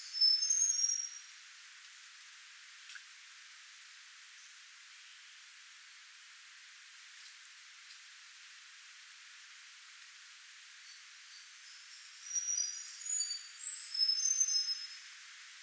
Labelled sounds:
Grey Fantail (Rhipidura albiscapa)
- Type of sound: song